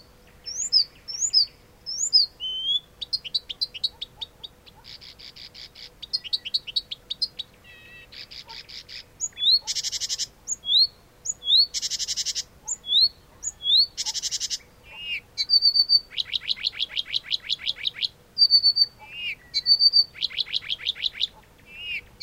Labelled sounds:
Blyth's Reed Warbler (Acrocephalus dumetorum)
- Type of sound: song